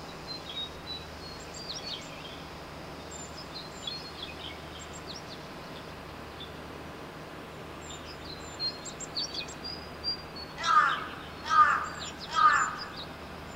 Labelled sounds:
Large-billed Crow (Corvus macrorhynchos)
- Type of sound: call